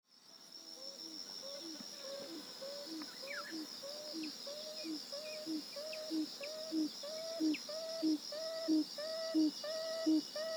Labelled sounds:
Red-chested Flufftail (Sarothrura rufa)
- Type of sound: call
- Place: Kasanka National Park, Zambia
- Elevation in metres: 1200
- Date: 2020-03-10
- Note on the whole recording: full sequence; call uttered near end of breeding season